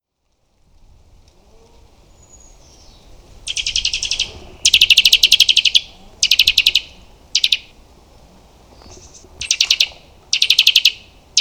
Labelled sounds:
Eurasian Nuthatch (Sitta europaea)
- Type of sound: call, drumming
- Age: adult
- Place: Bocchigliero, Province of Cosenza, Calabria, Italy
- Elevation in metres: 950
- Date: 2022-03-14 11:55